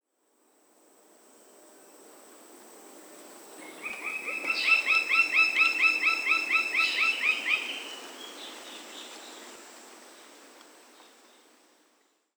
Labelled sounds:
Lineated Woodpecker (Dryocopus lineatus)
- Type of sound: song
- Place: Pipeline road, Gamboa, Panama
- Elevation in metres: 50
- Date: 2023-12-18 08:43